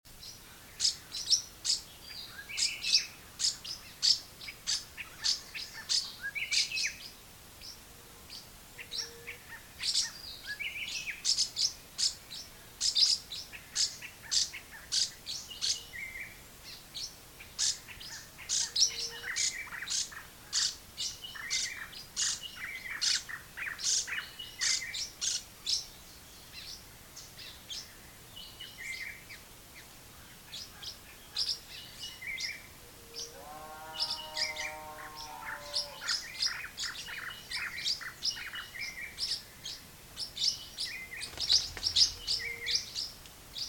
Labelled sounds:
Spectacled Parrotlet (Forpus conspicillatus)
- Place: Vereda Los Bohíos, Hacienda Tintiná, Cuenca río Tapias, Guadual y borde de cañada, Colombia
- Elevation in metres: 830
- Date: 2002-03-05